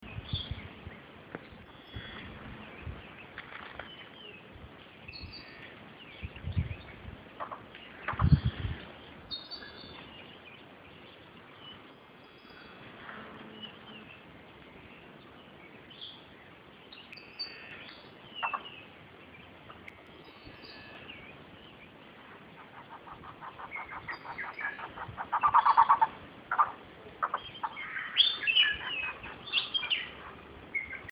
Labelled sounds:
Blue-bearded Bee-eater (Nyctyornis athertoni)
- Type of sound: call
- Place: Ganjem, North Goa, Goa, India
- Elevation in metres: 30
- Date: 2013-02-28 10:00
- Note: Forest type: Dry deciduous Two adults and two juveniles present. Call made by the adult